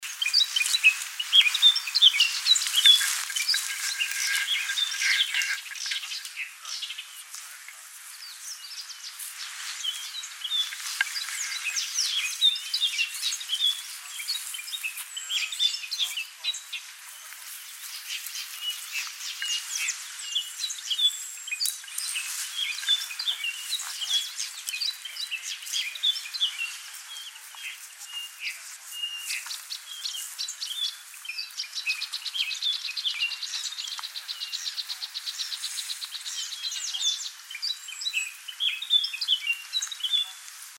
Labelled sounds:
Abyssinian Ground Thrush (Geokichla piaggiae)
- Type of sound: song
- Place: Dinsho, Bale, Oromia, Ethiopia
- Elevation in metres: 3200
- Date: 2015-01-12 16:13